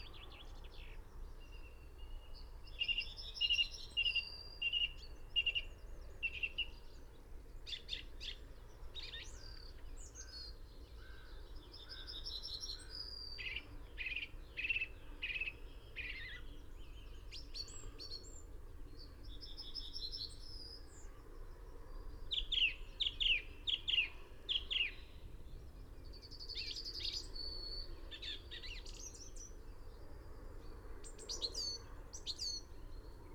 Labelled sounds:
Song Thrush (Turdus philomelos)
- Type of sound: song
- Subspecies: clarkei
- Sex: male
- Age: adult
- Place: Ryedale District (near Helperthorpe), North Yorkshire, England, United Kingdom
- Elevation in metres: 80
- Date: 2020-03-02 06:46
- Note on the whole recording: Song thrush song ... parabolic ... not filtered ... background noise